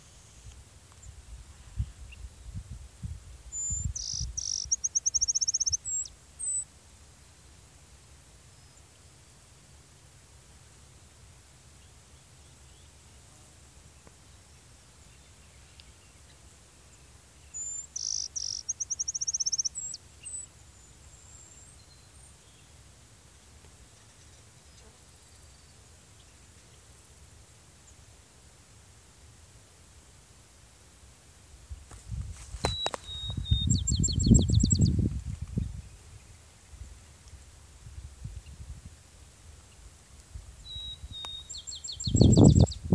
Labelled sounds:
Botteri's Sparrow (Peucaea botterii)
- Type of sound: song
- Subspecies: arizonae
- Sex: male
- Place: Wilson, Lynn County, Texas, United States
- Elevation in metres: 950
- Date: 2018-05-31 11:00
- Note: Short-grass prairie/ pasture with small yuccas and stand of Siberian elms. Land lightly grazed by cattle. Singing from low perch within 1-2 meters of the ground. No skylarking display when in full song, though short flights included abbreviated display and snippet of song